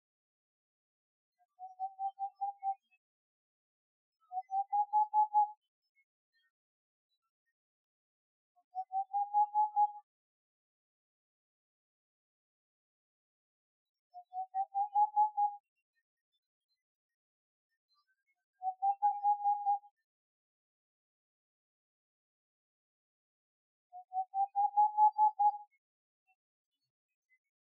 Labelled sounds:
Boreal Owl (Aegolius funereus)
- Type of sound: song
- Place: Marmora, Italy
- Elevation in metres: 1600
- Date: 2010-02-18 22:30